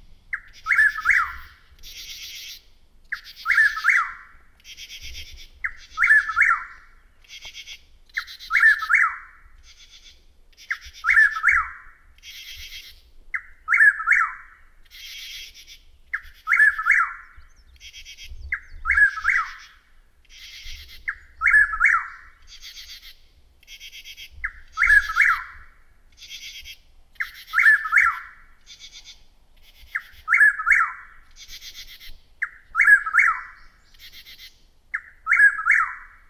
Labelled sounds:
Chuck-will's-widow (Antrostomus carolinensis)
- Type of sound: song